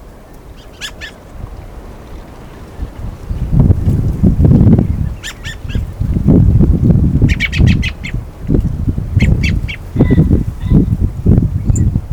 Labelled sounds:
Dusky Thrush (Turdus eunomus)